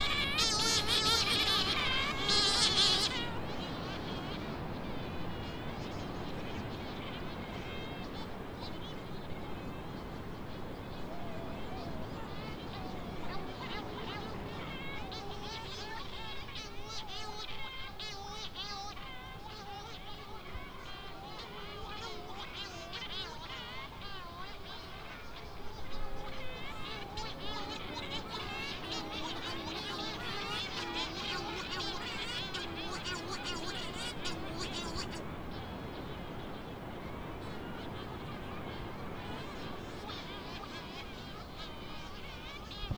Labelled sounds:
Cory's Shearwater (Calonectris borealis)
- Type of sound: nocturnal flight call, song
- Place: Fajã da Serreta, Angra do Heroísmo, Azores, Portugal
- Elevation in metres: 50
- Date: 2022-04-30 20:37